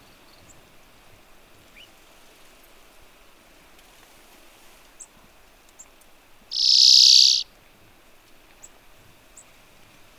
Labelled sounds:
Band-tailed Seedeater (Catamenia analis)
- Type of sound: song